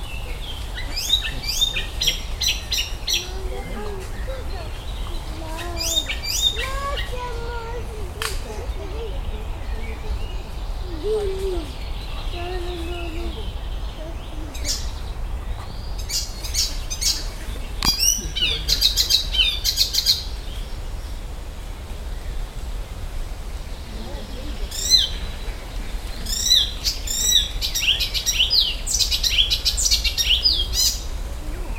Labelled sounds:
Icterine Warbler (Hippolais icterina)
- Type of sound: song